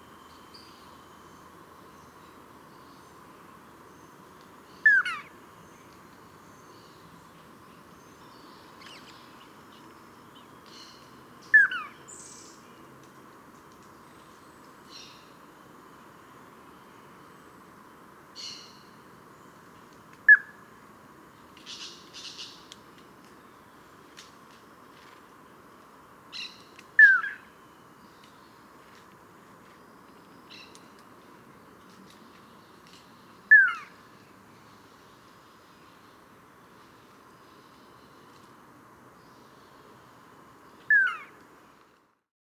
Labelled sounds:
Lance-tailed Manakin (Chiroxiphia lanceolata)
- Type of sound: call